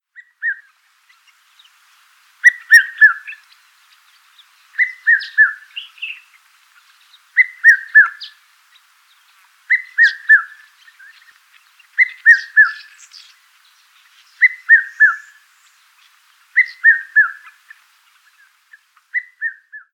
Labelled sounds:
Red-chested Cuckoo (Cuculus solitarius)
- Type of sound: call
- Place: City of Matlosana (near Orkney), Southern DC, North West, South Africa
- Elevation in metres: 1300
- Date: 2020-02-29 15:00